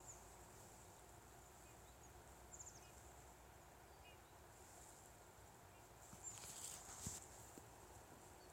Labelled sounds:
Eurasian Bullfinch (Pyrrhula pyrrhula)
- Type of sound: call
- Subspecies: pyrrhula
- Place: Gmina Kęty (near Kęty), Oświęcim County, Lesser Poland Voivodeship, Poland
- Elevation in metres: 280
- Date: 2022-11-04 12:50
- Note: wintering bird in the forest by the river